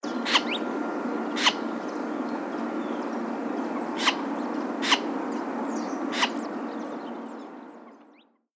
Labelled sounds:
Common Snipe (Gallinago gallinago)
- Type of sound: call
- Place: S´Albufera, Mallorca, Spain
- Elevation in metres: 0
- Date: 2017-03-10 10:30